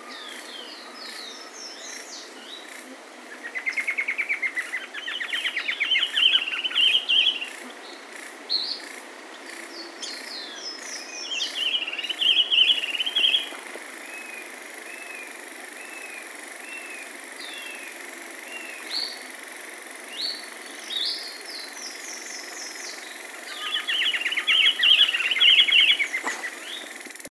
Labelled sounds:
Large-billed Antwren (Herpsilochmus longirostris)